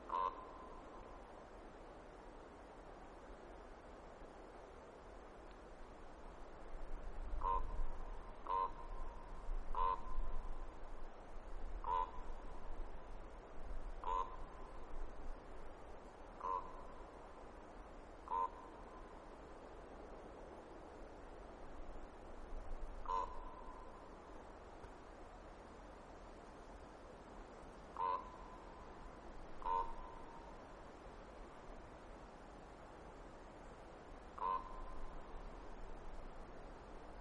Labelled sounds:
Northern Raven (Corvus corax)
- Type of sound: call